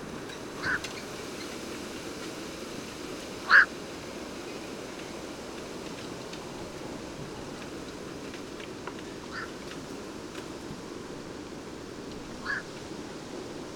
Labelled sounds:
Black-crowned Night Heron (Nycticorax nycticorax)
- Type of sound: call